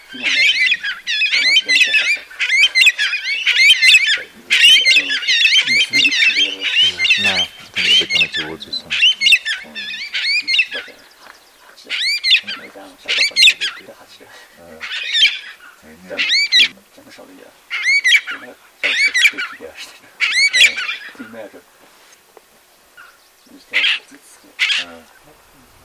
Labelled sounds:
Szechenyi's Monal-Partridge (Tetraophasis szechenyii)
- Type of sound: call
- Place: Kanda Shan Pass, Qinghai, China
- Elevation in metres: 4300
- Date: 2014-07-07 07:00
- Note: Very close but also with some human voices